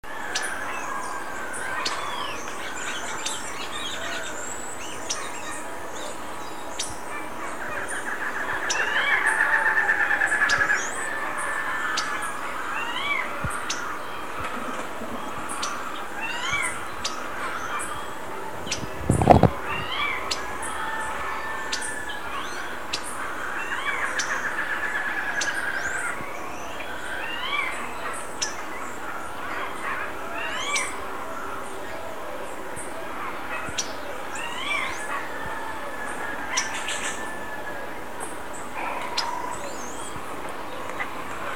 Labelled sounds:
Northern Waterthrush (Parkesia noveboracensis)
- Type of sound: call
- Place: near Arnos Vale, Tobago, Trinidad & Tobago
- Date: 2007-04-08